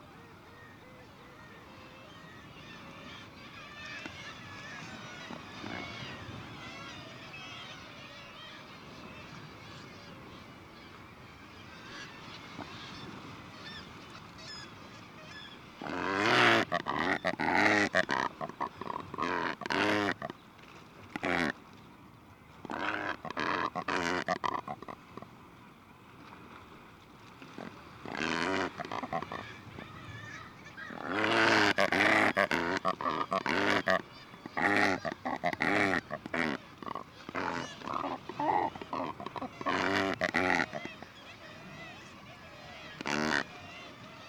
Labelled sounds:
European Shag (Gulosus aristotelis)
- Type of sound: call